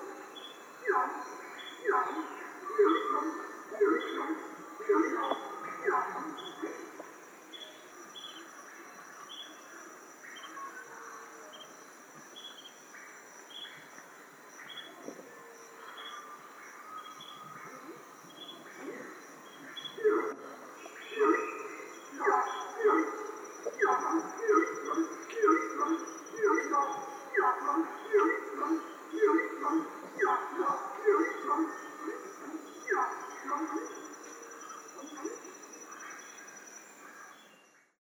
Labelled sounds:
Horned Screamer (Anhima cornuta)
- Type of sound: song